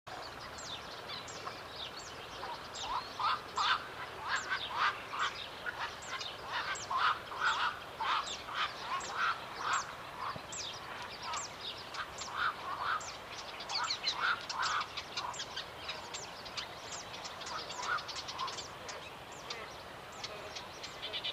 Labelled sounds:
Black-crowned Night Heron (Nycticorax nycticorax)
- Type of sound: call
- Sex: female, male
- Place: charca de diego puertas, los palacios, sevilla, andalucía, Spain
- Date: 2015-05-20
- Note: Pareja. Esta charca fue causada por unas estracciones de grava que pusieron al descubierto una surgencia de agua. El lugar, posteriormente, fue colonizado por un gran tarajal y se formó una colonia de ardéidos, sobre todo Bubulcu Ibis, Nicticorax Nicticorax y Egretta Garzetta. Antaño la charca estaba rodeada de olivares y viñedos donde habitaba una gran población de Cercotrichas Galactotes, pero hoy día esos cultivos han sido sustituídos por algodón sobre todo. Además han aparecido casas y chalés en la zona dando como resultado una degradación del entorno